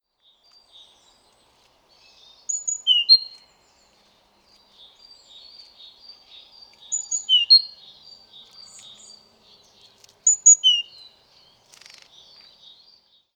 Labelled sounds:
Great Tit (Parus major)
- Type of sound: song
- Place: Vällgården, Falun Municipality, Dalarnas län, Sweden
- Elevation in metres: 190
- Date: 2020-02-29 12:30